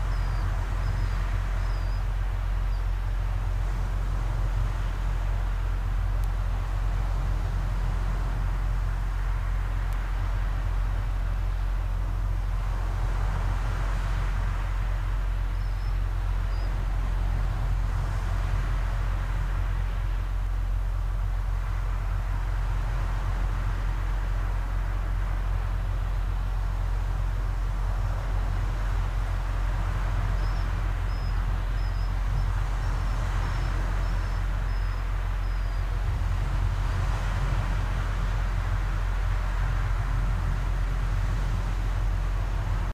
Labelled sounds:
White-rumped Swift (Apus caffer)
- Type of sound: begging call